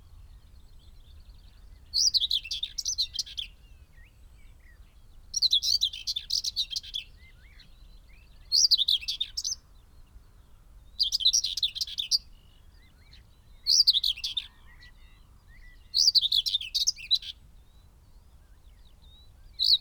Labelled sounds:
Common Whitethroat (Curruca communis)
- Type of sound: song